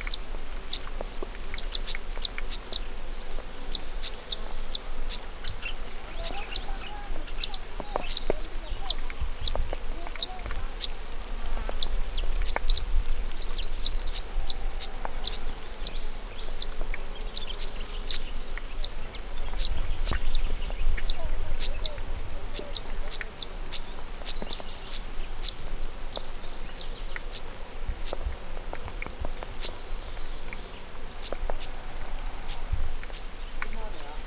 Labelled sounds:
Siberian Stonechat (Saxicola maurus)
- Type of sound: call